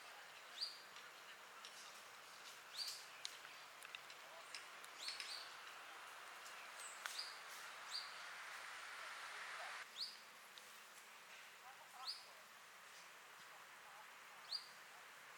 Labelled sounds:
Yellow-olive Flatbill (Tolmomyias sulphurescens)
- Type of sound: song
- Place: Coxipo, Cuiabá, Mato Grosso, Brazil
- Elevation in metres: 160
- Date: 2017-04-03 16:30